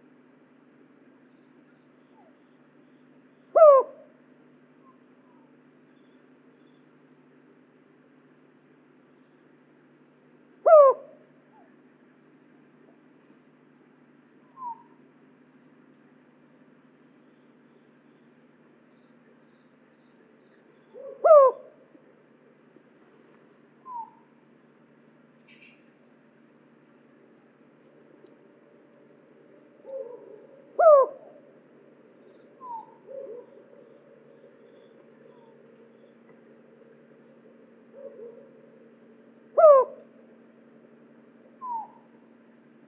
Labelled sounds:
Collared Scops Owl (Otus lettia)
- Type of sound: song